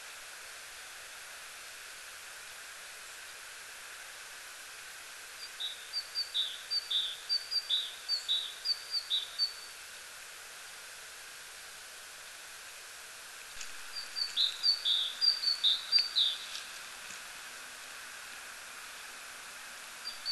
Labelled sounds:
Great Tit (Parus major)